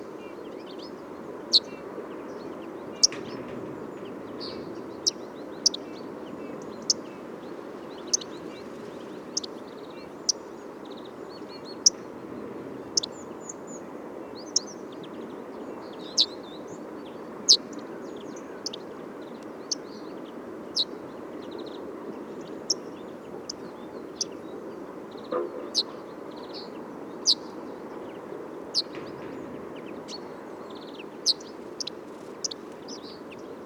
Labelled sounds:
Yellowhammer (Emberiza citrinella)
- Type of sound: call
- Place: Pape, Rucavas pagasts, Latvia
- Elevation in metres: 0
- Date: 2005-10-19 10:04
- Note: Briefly resting migrants